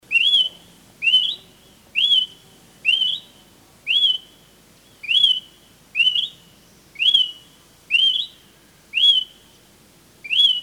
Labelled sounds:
Smoke-colored Pewee (Contopus fumigatus)
- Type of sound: dawn song
- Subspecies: zarumae
- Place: Pichincha: Tandayapa ridge 3 km SSW Tandayapa, Ecuador
- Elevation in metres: 2250
- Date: 2004-06-28 05:50